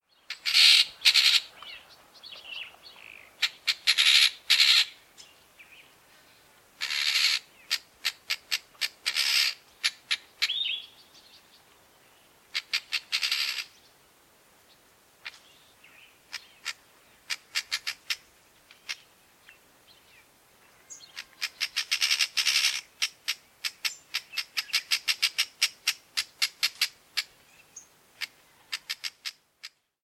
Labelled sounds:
Southern Boubou (Laniarius ferrugineus)
- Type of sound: alarm call, call
- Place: Ndlambe Local Municipality (near Port Alfred), Western District, Eastern Cape, South Africa
- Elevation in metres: 170
- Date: 2021-05-13 08:58
- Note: Skulking in low bushes alongside road